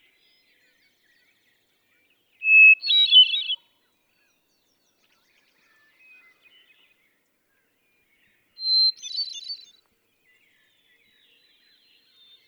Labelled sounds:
Hermit Thrush (Catharus guttatus)
- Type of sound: song